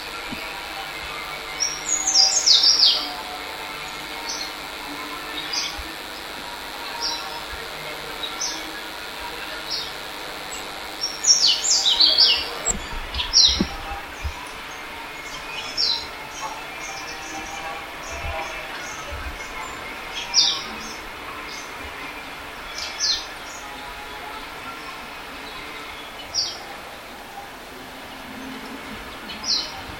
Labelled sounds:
Limestone Leaf Warbler (Phylloscopus calciatilis)
- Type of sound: song
- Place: Nam Kading, Laos
- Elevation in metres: 500
- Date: 2015-02-04 09:30